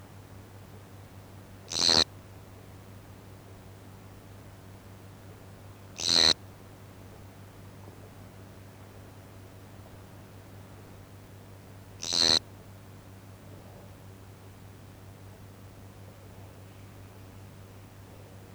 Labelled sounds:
Cyprian Stripe-headed Cricket (Modicogryllus cyprius)
- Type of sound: calling song